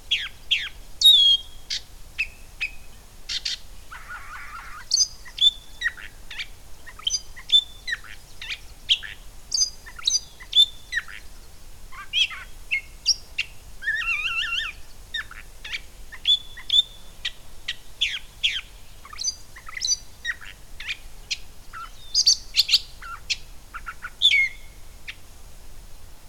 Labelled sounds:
Ocellated Thrasher (Toxostoma ocellatum)
- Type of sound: song